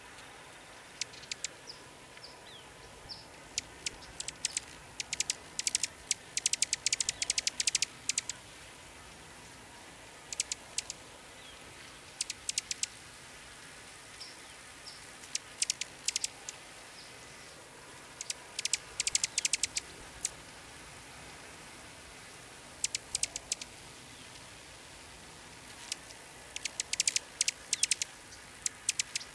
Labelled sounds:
Allen's Hummingbird (Selasphorus sasin)
- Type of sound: flight call